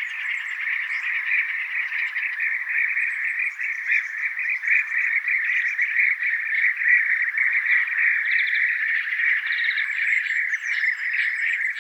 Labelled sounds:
European Bee-eater (Merops apiaster)
- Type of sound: flight call